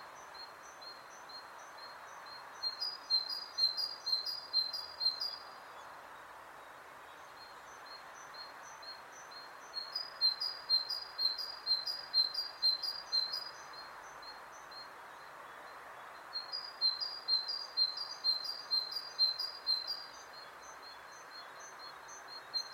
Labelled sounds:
Great Tit (Parus major)
- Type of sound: song